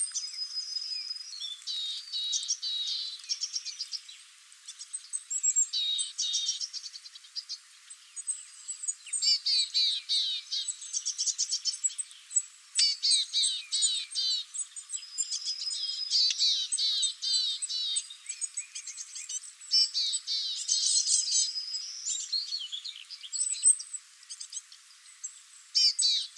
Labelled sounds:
Willow Tit (Poecile montanus)